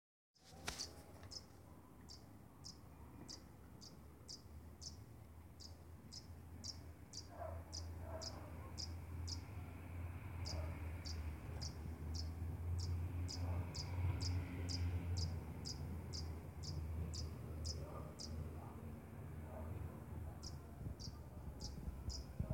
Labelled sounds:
Sparkling Violetear (Colibri coruscans)
- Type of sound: song
- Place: Los Eucaliptos Y OE3D (near Quito), Distrito Metropolitano de Quito, Pichincha, Ecuador
- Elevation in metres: 2800
- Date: 2020-10-17 09:00